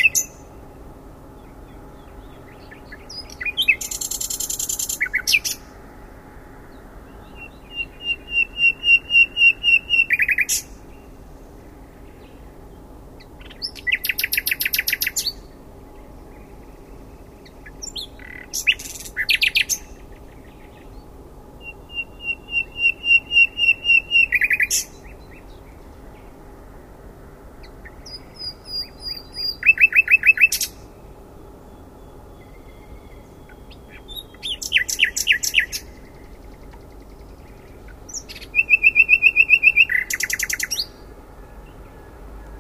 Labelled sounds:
Common Nightingale (Luscinia megarhynchos)
- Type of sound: song